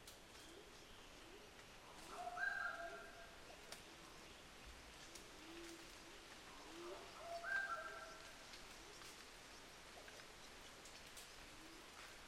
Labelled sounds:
Black Butcherbird (Melloria quoyi)
- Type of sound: song